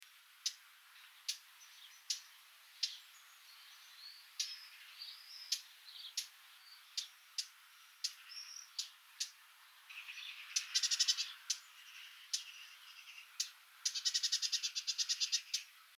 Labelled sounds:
Lesser Whitethroat (Curruca curruca)
- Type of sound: call
- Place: Szczecin, zachodniopomorskie, Poland
- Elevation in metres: 60
- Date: 2023-07-08 14:00